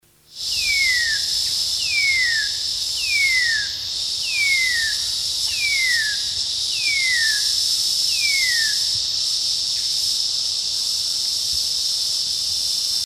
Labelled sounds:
Black Cicadabird (Edolisoma melas)
- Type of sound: call
- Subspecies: melas
- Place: Varirata National Park, National Capital District, Papua New Guinea
- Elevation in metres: 750
- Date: 2006-12-30 09:50
- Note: Seen well. Ref.: NK (A 220-222)